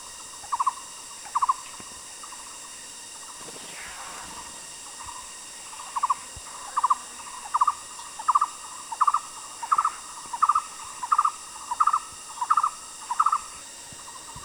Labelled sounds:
Blue-throated Barbet (Psilopogon asiaticus)
- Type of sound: song
- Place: Kaeng Krachan National Park, Panoenthung Campsite, Km 30, Phetchaburi, Thailand
- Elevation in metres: 950
- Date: 2014-03-13 15:20